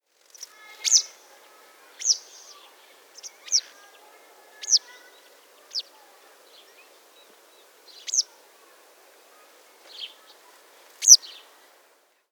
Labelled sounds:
Citrine Wagtail (Motacilla citreola)
- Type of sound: call, flight call
- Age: juvenile
- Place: Træna, Nordland, Norway
- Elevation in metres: 0
- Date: 2015-08-23 17:00